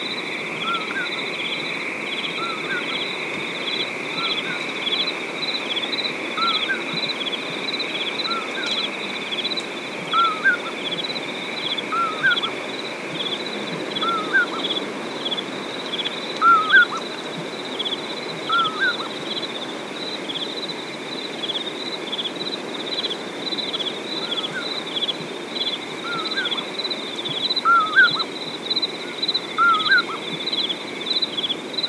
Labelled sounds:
Common Poorwill (Phalaenoptilus nuttallii)
- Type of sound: song
- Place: San Dimas Canyon, San Gabriel Mountains, Los Angeles County, California, United States
- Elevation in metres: 440
- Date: 2020-03-08 07:28
- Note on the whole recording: Two common poorwills recorded on a steep, rocky slope on a partly cloudy night with a bright, waxing gibbous Moon. Temperature was about 12 deg C. Equipment: Sony PCM-M10 recorder, Sennheiser ME62 microphone, and a Telinga 22 inch parabolic dish hand-held. Edits: trimmed and normalized to -3 dB